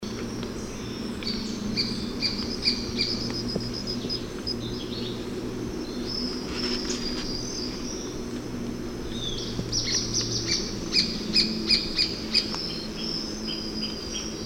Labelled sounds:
Uniform Treehunter (Thripadectes ignobilis)
- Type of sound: song
- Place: El Oro: Reserva Buenaventura 9 km WNW Piñas, Ecuador
- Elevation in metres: 900
- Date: 1991-04-16 06:50